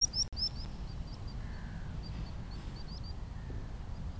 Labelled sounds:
Common Sandpiper (Actitis hypoleucos)
- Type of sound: flight call
- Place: Oder-Spree (near Spreenhagen), Brandenburg, Germany
- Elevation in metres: 40
- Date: 2014-08-17 07:03